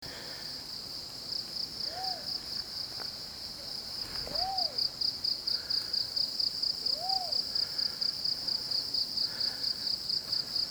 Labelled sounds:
Philippine Cuckoo-Dove (Macropygia tenuirostris)
- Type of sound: song
- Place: Puerto Galera, Oriental Mindoro, MIMAROPA, Philippines
- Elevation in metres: 340
- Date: 2016-10-11 07:30